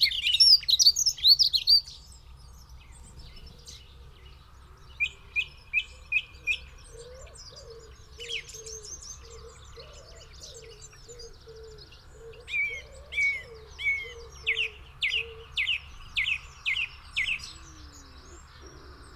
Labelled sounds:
Song Thrush (Turdus philomelos)
- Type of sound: song